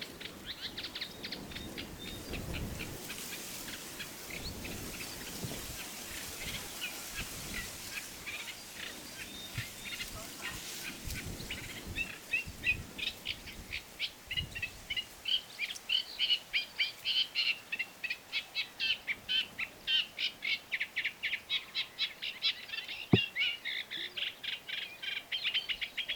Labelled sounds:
Eurasian Reed Warbler (Acrocephalus scirpaceus)
- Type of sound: song